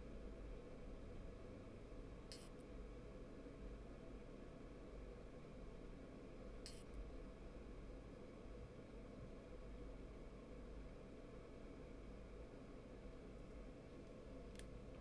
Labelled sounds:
More-modest Plump Bush-cricket (Isophya modestior)
- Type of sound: calling song